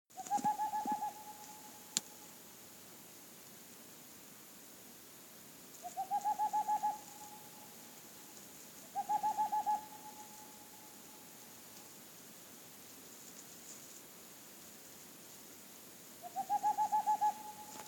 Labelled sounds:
Boreal Owl (Aegolius funereus)
- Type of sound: song
- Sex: male
- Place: Gmina Oborniki, obornicki, wielkopolskie, Poland
- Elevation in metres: 90
- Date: 2020-03-29 19:00